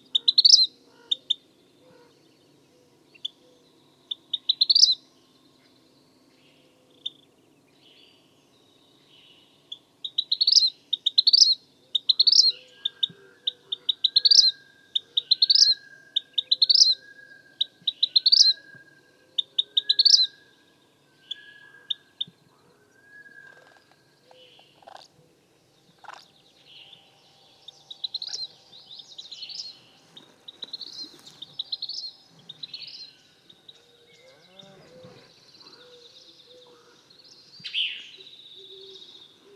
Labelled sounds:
Vermilion Flycatcher (Pyrocephalus obscurus)
- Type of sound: dawn song